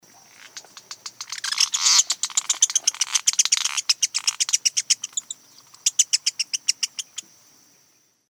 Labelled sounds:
Wren-like Rushbird (Phleocryptes melanops)
- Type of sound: call, song
- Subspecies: melanops
- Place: Brazil Baía de Guaratuba, SC, Brazil
- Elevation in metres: 10
- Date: 2002-07-01 10:34